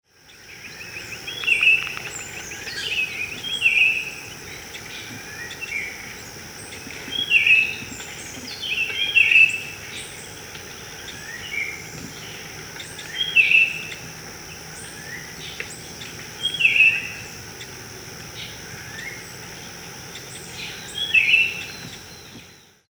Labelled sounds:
Buff-throated Saltator (Saltator maximus)
- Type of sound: song
- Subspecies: maximus
- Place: Santo Domingo: 'Tinalandia', Ecuador
- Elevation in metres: 850
- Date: 1995-08-27 08:30